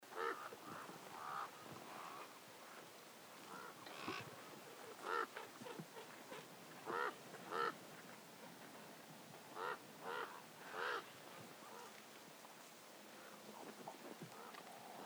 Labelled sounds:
Northern Raven (Corvus corax)
- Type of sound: call
- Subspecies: clarionensis
- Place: near Buena Vista, Baja California Sur, Mexico
- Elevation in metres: 100
- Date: 2019-02-21 17:32